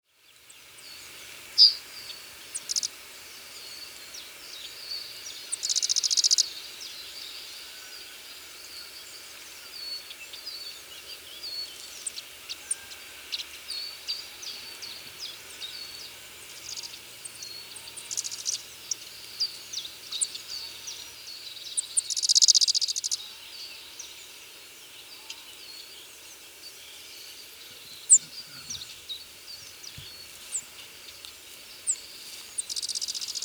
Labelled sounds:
Cirl Bunting (Emberiza cirlus)
- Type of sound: alarm call, fighting
- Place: Tornby Klitplantage, Hirtshals, Hjørring Municipality, North Denmark Region, Denmark
- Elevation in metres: 30
- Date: 2019-07-17 08:00
- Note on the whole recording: Male fighting with pair of Yellowhammers in a spruce top. (Vol reduced below 2kHz because of helicopter, chainsaw and coastal noise)